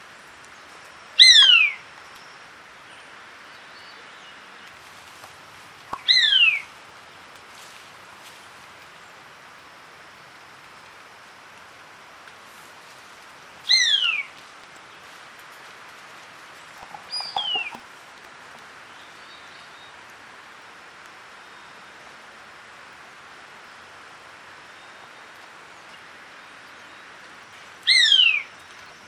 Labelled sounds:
Crane Hawk (Geranospiza caerulescens)
- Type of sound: call, song
- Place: Setor Samambaia, mata seca, perto da UFG-Agronomia, Goiânia-Goiás, Brazil
- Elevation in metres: 750
- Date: 2020-12-01 8:46